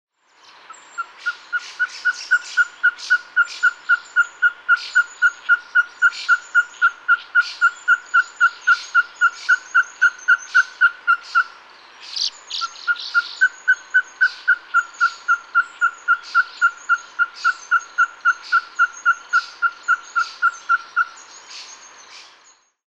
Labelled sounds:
Austral Pygmy Owl (Glaucidium nana)
- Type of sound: song
- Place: Reserva Nacional Altos de Lircay, VII Región, Chile
- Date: 2018-12-01 08:00